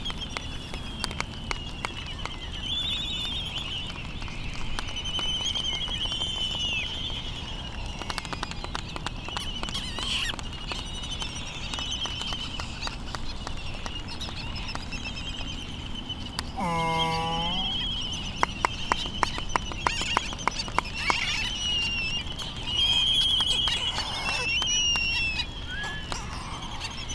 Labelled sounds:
Laysan Albatross (Phoebastria immutabilis)